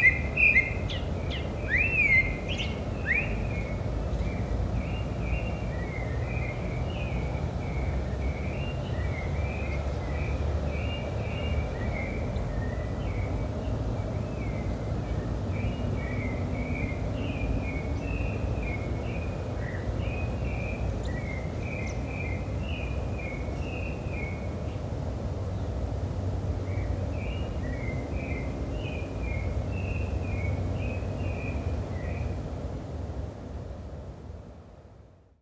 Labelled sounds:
Rufous-bellied Thrush (Turdus rufiventris)
- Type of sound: song